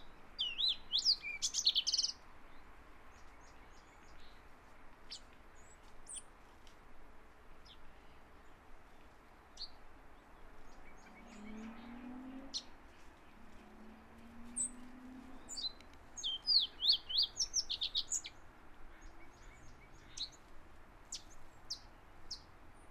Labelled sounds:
Sooty Fox Sparrow (Passerella unalaschcensis)